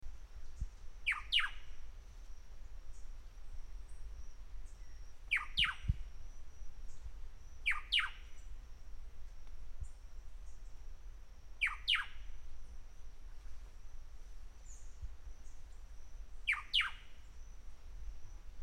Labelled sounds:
Rosy Thrush-tanager (Rhodinocichla rosea)
- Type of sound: song
- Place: Sierra Nevada de Santa Marta, Magdalena, Colombia
- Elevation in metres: 1500
- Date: 2008-02-01 15:40
- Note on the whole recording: What an absolute stunner! No playback, bird initially found by its foraging!